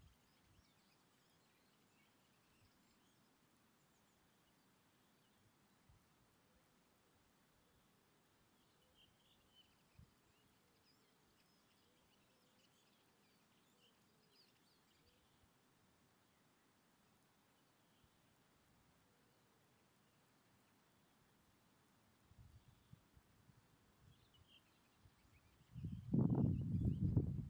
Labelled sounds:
Redwing (Turdus iliacus)
- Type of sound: song